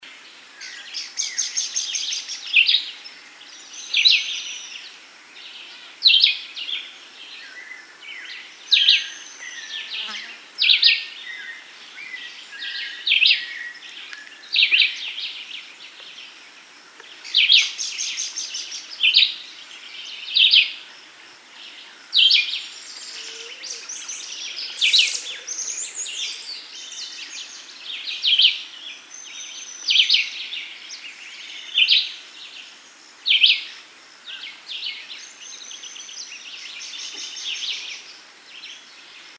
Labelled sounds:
Reiser's Tyrannulet (Phyllomyias reiseri)
- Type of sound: song
- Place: Cavernas do Peruaçu National Park, Brazil
- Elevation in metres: 800
- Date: 1999-12-21 09:55
- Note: semideciduous forest